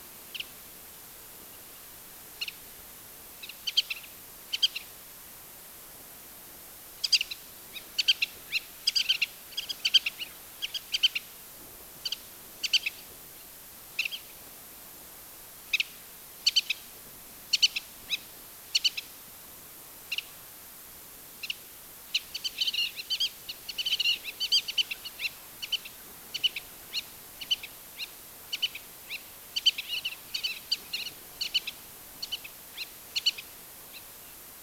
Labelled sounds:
Black-winged Pratincole (Glareola nordmanni)